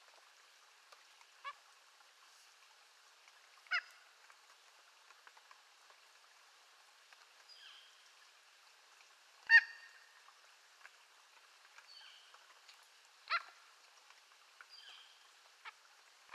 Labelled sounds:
Eared Quetzal (Euptilotis neoxenus)
- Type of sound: song